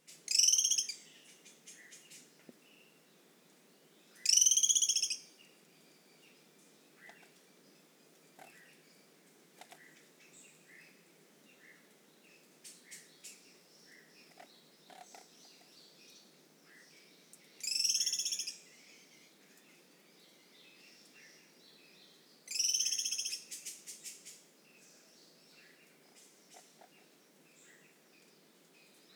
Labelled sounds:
Drab-breasted Bamboo Tyrant (Hemitriccus diops)
- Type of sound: song
- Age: adult
- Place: Iguaí, Bahia, Brazil
- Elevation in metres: 950
- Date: 2020-10-16 9:30